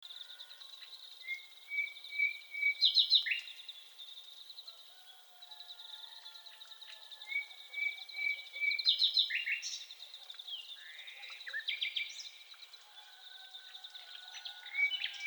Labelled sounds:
Common Nightingale (Luscinia megarhynchos)
- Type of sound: song
- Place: Ouarzazate Province, Souss-Massa-Draa, Morocco
- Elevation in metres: 1500
- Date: 1993-05-03 05:00